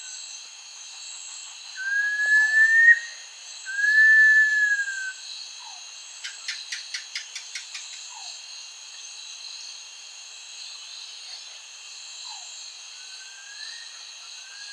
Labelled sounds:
Barred Puffbird (Nystalus radiatus)
- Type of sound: song
- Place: Mana Dulce, Cundinamarca, Colombia
- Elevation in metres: 380
- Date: 2020-03-21 18:00